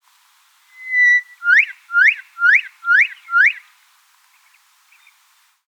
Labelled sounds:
Gilbert's Whistler (Pachycephala inornata)
- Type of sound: song
- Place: Nombinnie Nature Reserve, New South Wales, Australia
- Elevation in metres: 160
- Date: 2021-10-08 08:30